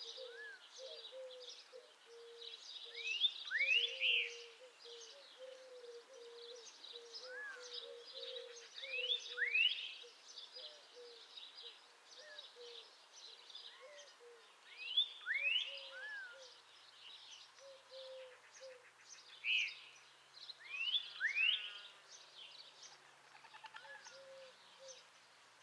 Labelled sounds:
Pyrrhuloxia (Cardinalis sinuatus)
- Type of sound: song